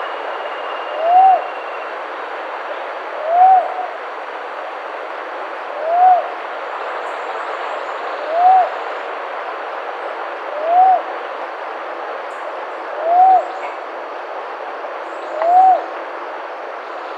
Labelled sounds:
Sultan's Cuckoo-Dove (Macropygia doreya)
- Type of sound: song